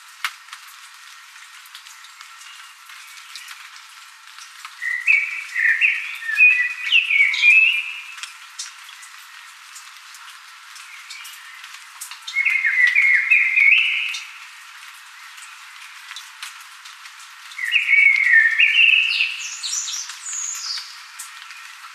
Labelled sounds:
Common Blackbird (Turdus merula)
- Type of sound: song